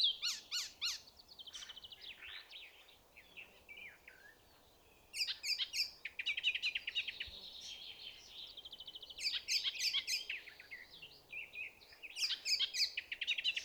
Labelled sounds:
Icterine Warbler (Hippolais icterina)
- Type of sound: song